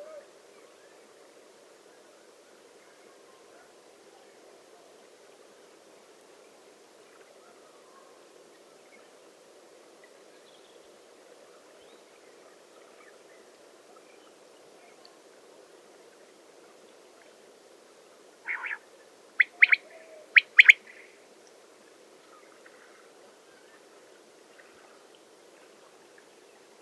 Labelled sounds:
Common Quail (Coturnix coturnix)
- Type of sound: song